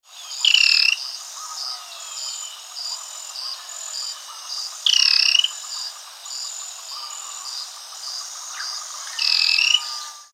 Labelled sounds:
Pearly-vented Tody-Tyrant (Hemitriccus margaritaceiventer)
- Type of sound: song
- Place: Laguna Blanca, San Pedro, Paraguay
- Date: 2000-04-30